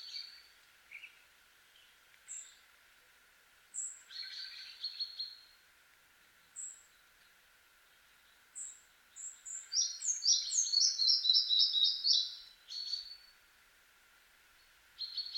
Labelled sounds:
Red-breasted Flycatcher (Ficedula parva)
- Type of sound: song